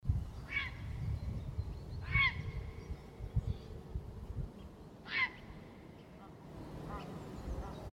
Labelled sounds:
Grey Heron (Ardea cinerea)
- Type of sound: call, flight call
- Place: Gmina Pszczyna (near Wisła Wielka), pszczyński, śląskie, Poland
- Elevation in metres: 240
- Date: 2017-07-18 07:30
- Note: Habitat: Shallow lake covered with reeds